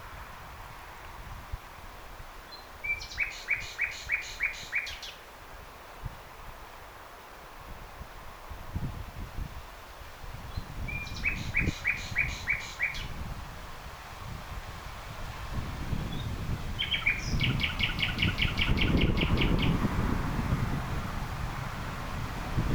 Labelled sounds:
Common Nightingale (Luscinia megarhynchos)
- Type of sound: song